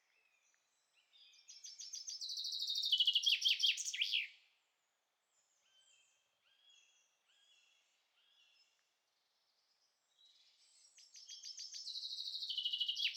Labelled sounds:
Common Chaffinch (Fringilla coelebs)
- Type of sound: song
- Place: Arrondissement de Montbard (near Mussy-la-Fosse), Côte-d'Or, Bourgogne-Franche-Comté, France
- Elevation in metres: 240
- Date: 2023-07-13 07:30